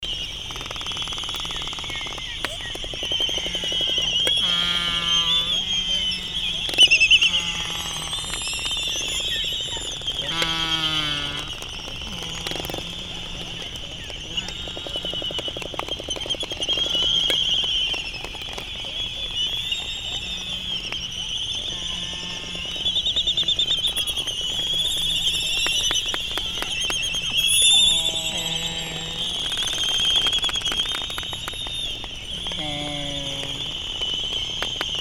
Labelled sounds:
Laysan Albatross (Phoebastria immutabilis)
- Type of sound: bill clappering, call, song
- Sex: female, male
- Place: Sand Island Midway Atoll, United States
- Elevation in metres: 10
- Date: 2012-03-12 18:35
- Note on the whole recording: Laysan albatross soundscape ... open mic ... voices